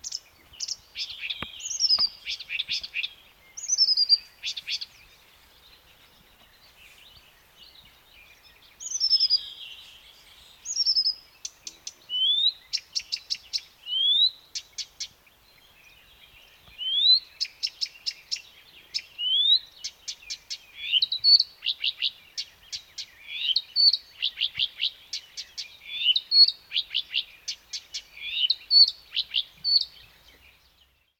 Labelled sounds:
Blyth's Reed Warbler (Acrocephalus dumetorum)
- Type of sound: song